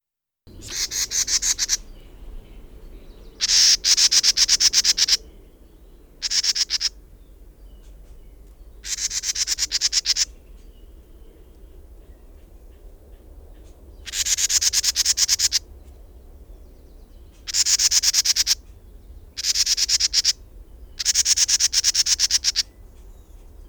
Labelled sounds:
House Wren (Troglodytes aedon)
- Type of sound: call
- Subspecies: beani
- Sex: male
- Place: Quintana Roo, Mexico
- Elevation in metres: 10